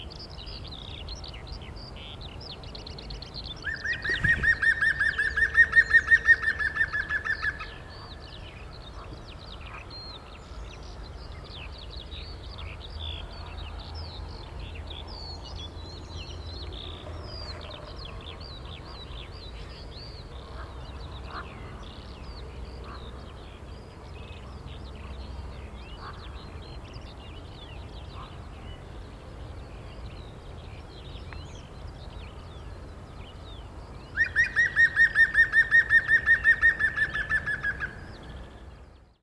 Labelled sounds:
European Green Woodpecker (Picus viridis)